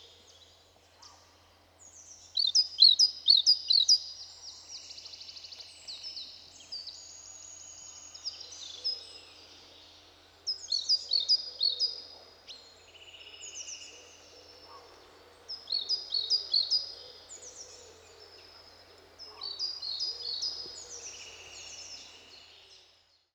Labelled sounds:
Great Tit (Parus major)
- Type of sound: song